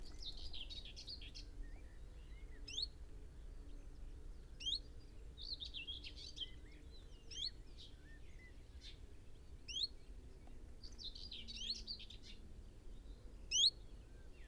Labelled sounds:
Common Chiffchaff (Phylloscopus collybita)
- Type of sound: call, song
- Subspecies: collybita
- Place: Ryedale District (near Helperthorpe), North Yorkshire, England, United Kingdom
- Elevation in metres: 80
- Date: 2022-05-28 08:29